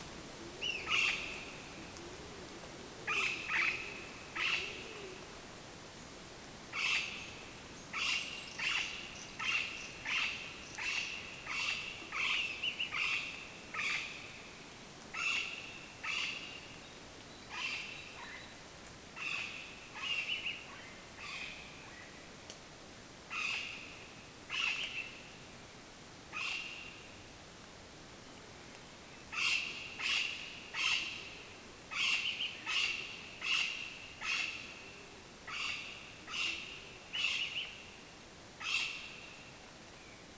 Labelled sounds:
Austral Parakeet (Enicognathus ferrugineus)
- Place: Parque Oncol, Los Ríos, Chile
- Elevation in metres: 130
- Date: 2017-01-16 12:00